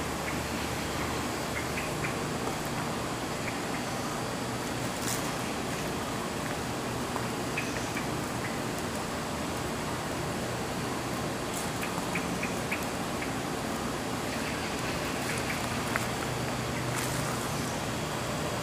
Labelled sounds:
Pale Thrush (Turdus pallidus)
- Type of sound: call
- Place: Da’an District (near Taipei), Taipei City, Taiwan
- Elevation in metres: 20
- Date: 2014-01-27 07:27
- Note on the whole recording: The bubbling call of an alert individual